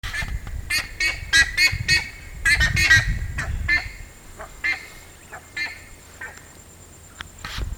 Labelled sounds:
Buff-necked Ibis (Theristicus caudatus)
- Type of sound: song
- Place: vereda El Delirio, Orocue, Casanare, Colombia
- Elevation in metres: 130
- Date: 2012-02-08 17:30